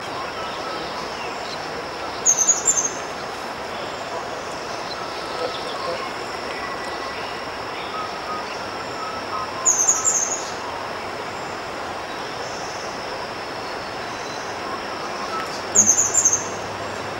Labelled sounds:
Obscure Berrypecker (Melanocharis arfakiana)
- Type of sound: call
- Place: Dablin Creek, Tabubil, Western Province, Papua New Guinea
- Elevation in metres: 840
- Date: 2008-08-24 07:40